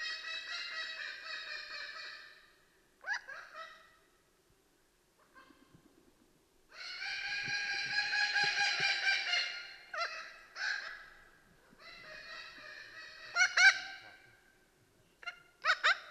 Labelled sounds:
Thick-billed Parrot (Rhynchopsitta pachyrhyncha)
- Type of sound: call